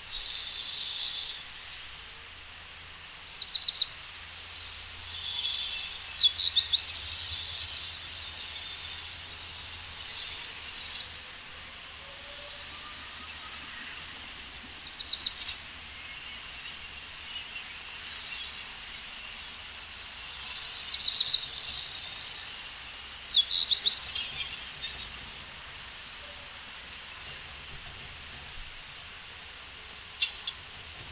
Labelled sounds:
Black Redstart (Phoenicurus ochruros)
- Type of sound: song